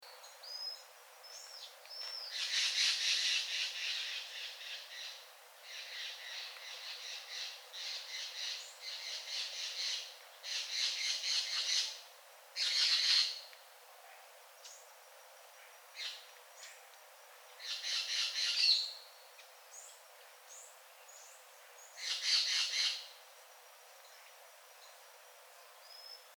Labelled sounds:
Plain Parakeet (Brotogeris tirica)
- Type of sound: flight call
- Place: Rebio Tinguá, Nova Iguaçu, RJ, Brazil
- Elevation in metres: 120
- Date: 2016-05-17 12:00